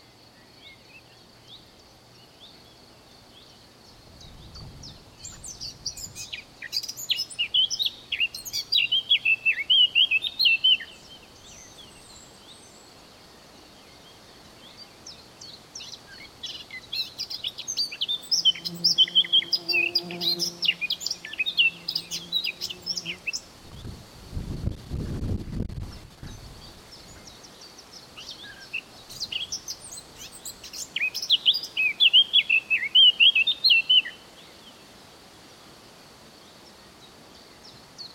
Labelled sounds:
Eurasian Blackcap (Sylvia atricapilla)
- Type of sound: song